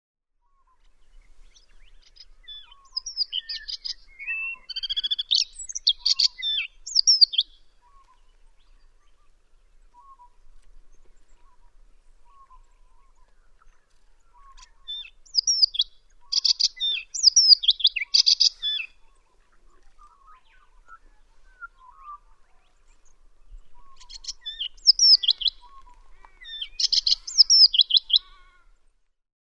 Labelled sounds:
Redthroat (Pyrrholaemus brunneus)
- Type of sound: song
- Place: Flinders Ranges, South Australia, Australia
- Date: 2023-10-23 07:00